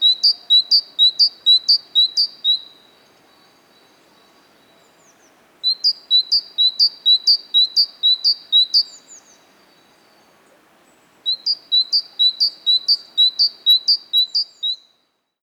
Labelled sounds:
Great Tit (Parus major)
- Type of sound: song